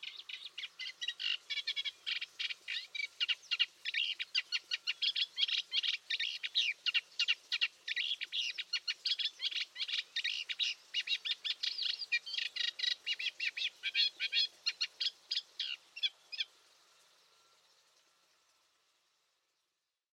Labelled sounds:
Eurasian Reed Warbler (Acrocephalus scirpaceus)
- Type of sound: song